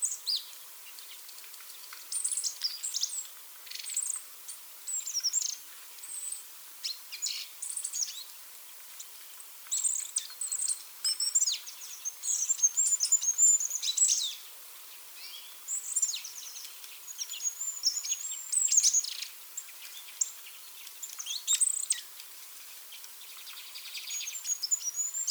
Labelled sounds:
Goldcrest (Regulus regulus)